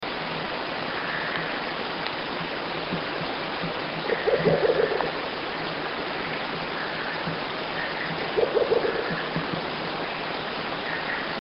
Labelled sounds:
Tawny-browed Owl (Pulsatrix koeniswaldiana)
- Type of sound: song
- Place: Gleba maior Reserva Biológica Estadual do Sassafrás, Doutor Pedrinho, Santa Catarina, Brazil
- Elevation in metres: 920
- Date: 2007-10-05 23:30